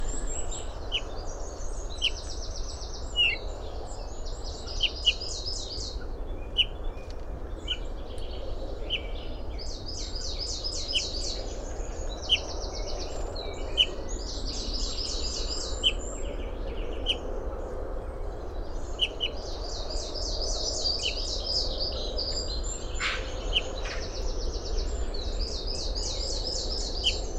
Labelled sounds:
Eurasian Bullfinch (Pyrrhula pyrrhula)
- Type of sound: call
- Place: Ireland (near Cobh), Cork, County Cork, Ireland
- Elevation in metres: 30
- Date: 2021-03-04 08:00
- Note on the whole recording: Slightly modulated